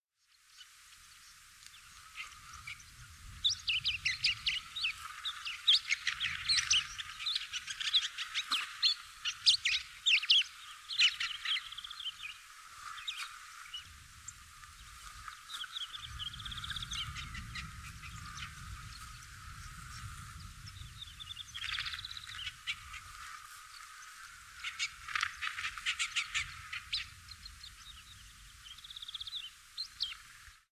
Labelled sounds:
Black Siskin (Spinus atratus)
- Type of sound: song
- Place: Junin Lake, Junín, Peru
- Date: 2008-08-01 08:30
- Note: ID certainty 100%. (Archiv. tape 535 side A track 71 seq. A)